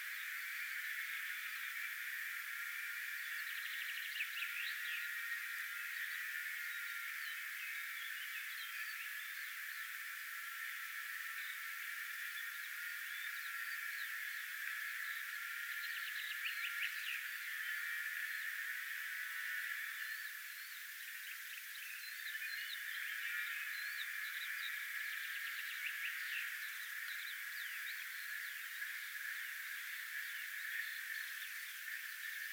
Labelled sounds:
Eurasian Skylark (Alauda arvensis)
- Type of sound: flight call